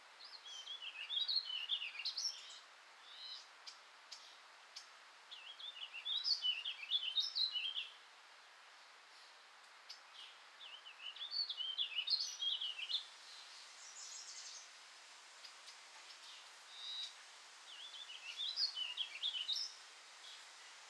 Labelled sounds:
Warbling Vireo (Vireo gilvus)
- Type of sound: call, flight call, song
- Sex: male
- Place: Steven's Institute Cliffs, Hoboken, Hudson County, New Jersey, United States
- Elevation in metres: 20
- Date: 2017-05-17 08:00
- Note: Interaction between 2 singing males with chip calls given during chase